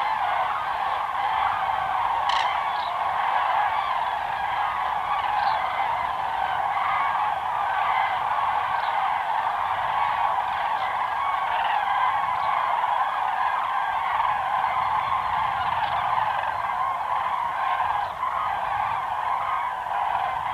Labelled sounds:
Common Crane (Grus grus)